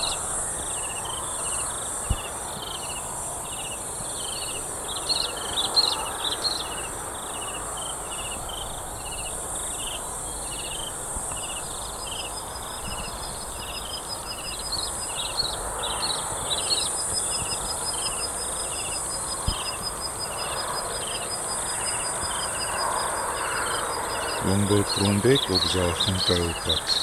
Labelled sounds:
Long-billed Crombec (Sylvietta rufescens)
- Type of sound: call